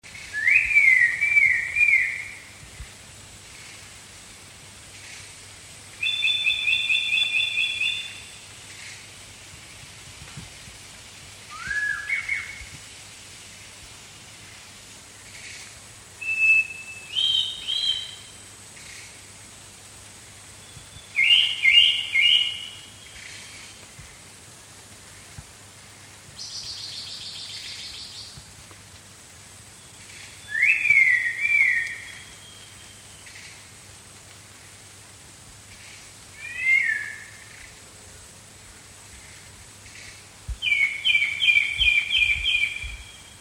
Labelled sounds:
Lawrence's Thrush (Turdus lawrencii)
- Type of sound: song
- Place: Tuichi-Hondo, 30 km se of Chalalan; Madidi NP, La Paz, Bolivia
- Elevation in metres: 350
- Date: 2001-02-24 11:41
- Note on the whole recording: Mimicry of many species. See the CD-ROM for a list of the known ones. Recording shortened for the web